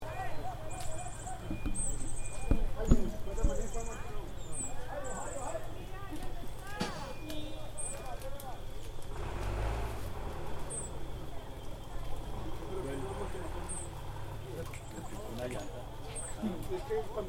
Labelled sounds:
Yellow-faced Grassquit (Tiaris olivaceus)
- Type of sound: song
- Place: Ebéjico, Antioquia, Colombia
- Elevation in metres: 1100
- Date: 2017-06-30 08:30
- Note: Another cut of the individual on XC454474, but five minutes later